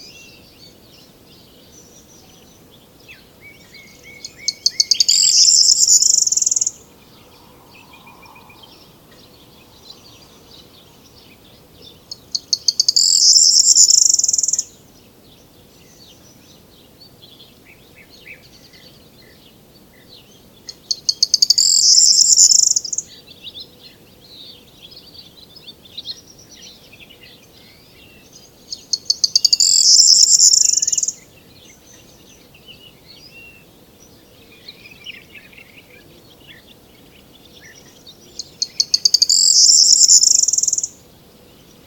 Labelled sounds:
Corn Bunting (Emberiza calandra)
- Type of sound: song